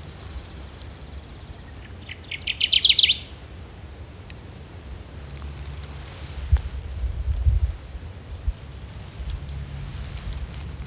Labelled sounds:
Kirtland's Warbler (Setophaga kirtlandii)
- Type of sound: song